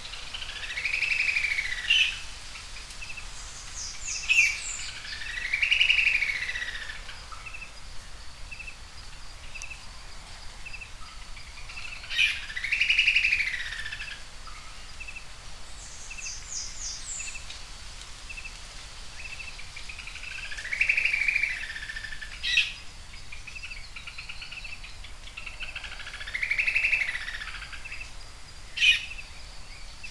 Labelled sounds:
Great Xenops (Megaxenops parnaguae)
- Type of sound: song